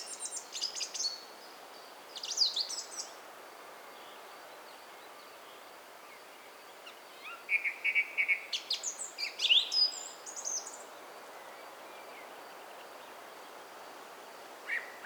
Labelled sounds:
Song Thrush (Turdus philomelos)
- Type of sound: song